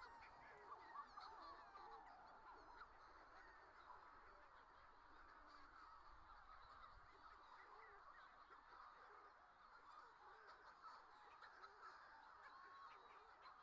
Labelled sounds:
Manx Shearwater (Puffinus puffinus)